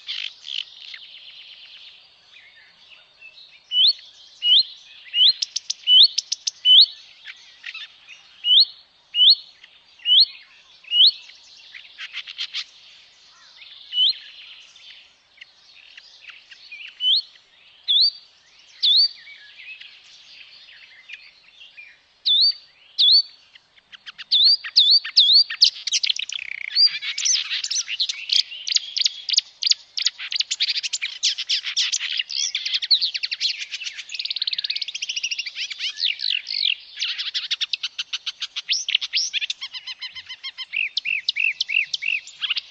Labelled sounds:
Marsh Warbler (Acrocephalus palustris)
- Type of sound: song